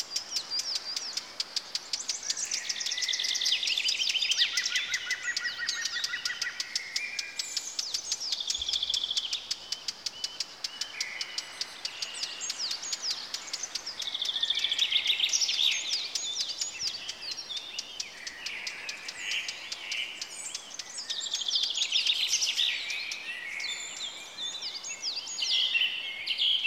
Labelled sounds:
Common Chaffinch (Fringilla coelebs)
- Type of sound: song